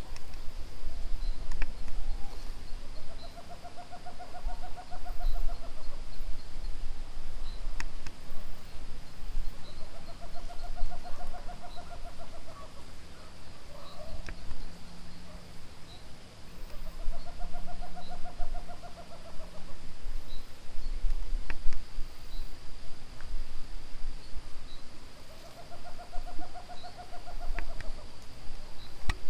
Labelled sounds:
Koepcke's Screech Owl (Megascops koepckeae)
- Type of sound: song